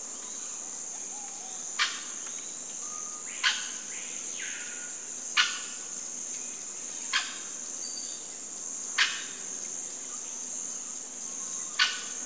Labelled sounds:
Crested Oropendola (Psarocolius decumanus)